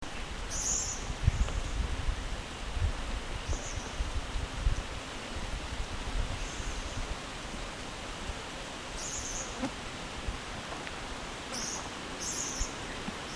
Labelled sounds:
Ultramarine Lorikeet (Vini ultramarina)
- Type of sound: call
- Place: Vaipaee, Ua Huka, Marquesas Is., French Polynesia, France
- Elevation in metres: 200
- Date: 2011-02-11 16:00